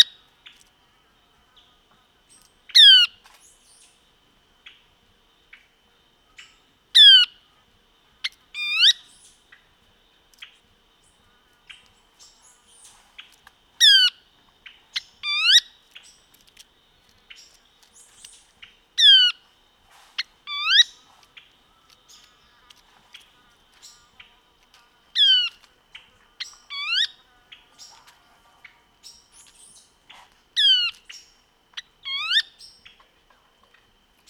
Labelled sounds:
White-lored Spinetail (Synallaxis albilora)
- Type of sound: song